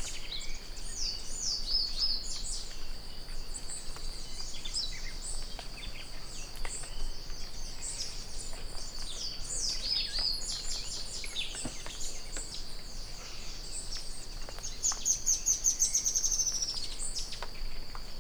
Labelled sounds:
Red-faced Spinetail (Cranioleuca erythrops)
- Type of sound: song